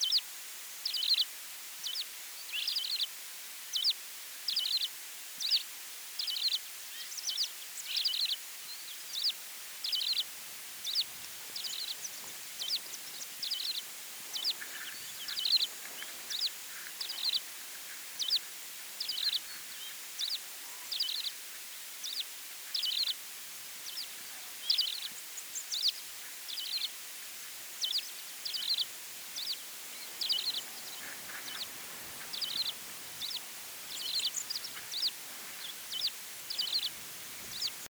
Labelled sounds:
Fischer's Sparrow-Lark (Eremopterix leucopareia)
- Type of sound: song